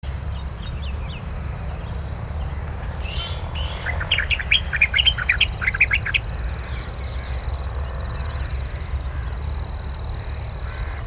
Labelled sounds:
White-browed Bulbul (Pycnonotus luteolus)
- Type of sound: song
- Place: Bardez (near Calangute), North Goa, Goa, India
- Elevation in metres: 10
- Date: 2013-12-01 05:30